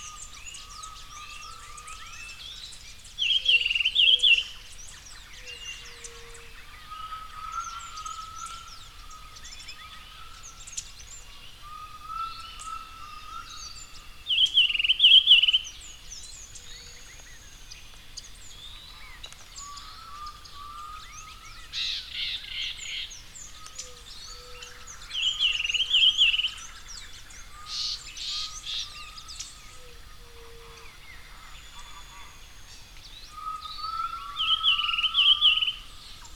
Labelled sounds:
Ashy-headed Greenlet (Hylophilus pectoralis)